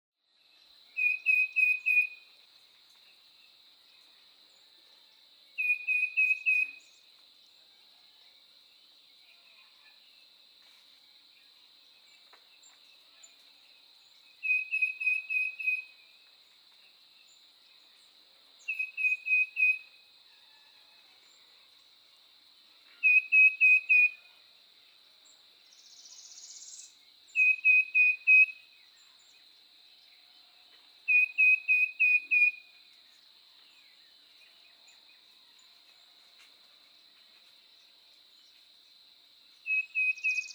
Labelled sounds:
Tufted Titmouse (Baeolophus bicolor)
- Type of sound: song
- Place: Orlando Wetlands, Christmas, Orange County, Florida, United States
- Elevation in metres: 0
- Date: 2014-03-16 08:47